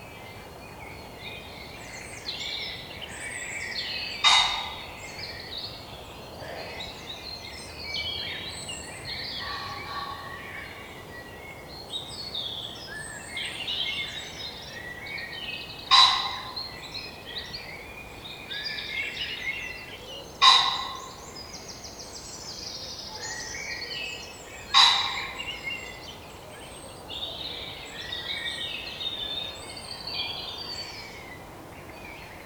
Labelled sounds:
Common Pheasant (Phasianus colchicus)
- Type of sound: call